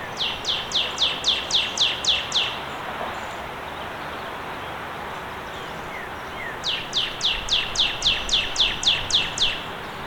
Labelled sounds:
Northern Cardinal (Cardinalis cardinalis)
- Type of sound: call